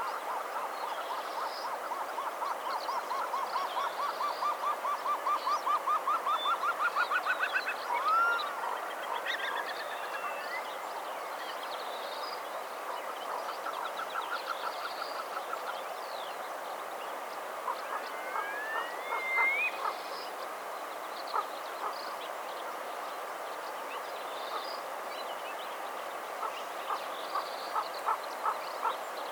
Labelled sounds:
Altai Snowcock (Tetraogallus altaicus)